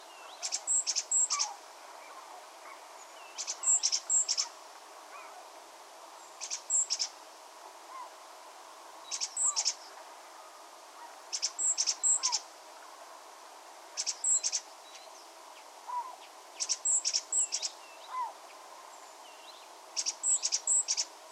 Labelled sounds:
Great Tit (Parus major)
- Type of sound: call
- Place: Straumsbukta SNI, Norway
- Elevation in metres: 10
- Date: 2013-04-13 06:00